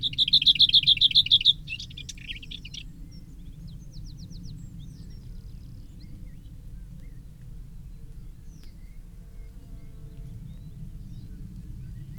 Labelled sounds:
Lesser Whitethroat (Curruca curruca)
- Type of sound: song